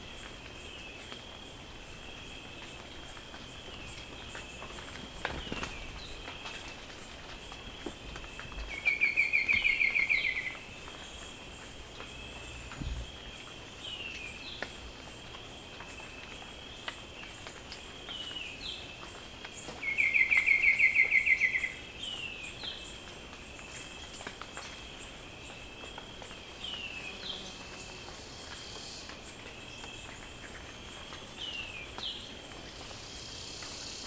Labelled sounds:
Bicolored Antvireo (Dysithamnus occidentalis)
- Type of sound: song
- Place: Apía, Risaralda, Colombia
- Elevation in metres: 2200